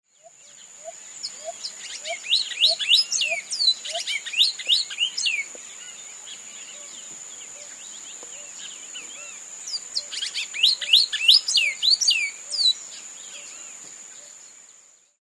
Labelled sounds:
Large-billed Seed Finch (Sporophila crassirostris)
- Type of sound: song
- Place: Reserva Natural Cauquitá, Colombia
- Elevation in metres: 1100
- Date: 2019-05-04 15:30